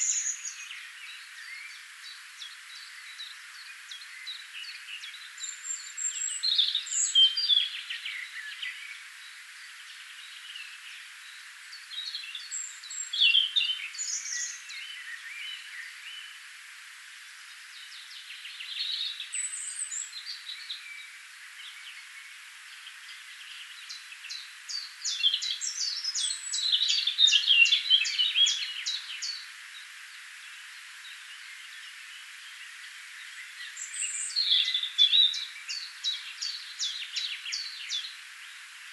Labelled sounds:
European Robin (Erithacus rubecula)
- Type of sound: song